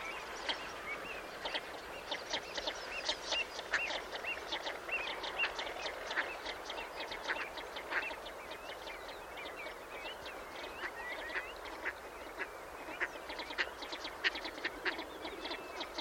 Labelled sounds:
Northern Shoveler (Spatula clypeata)
- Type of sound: song